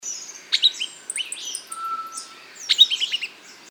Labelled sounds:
Solitary Tinamou (Tinamus solitarius)
- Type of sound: song
- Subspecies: solitarius
- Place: Estrada da Graciosa, Paraná state, Brazil
- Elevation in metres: 875
- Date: 2002-12-02 09:50
- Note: Montane forest. Song A is the normal song of the species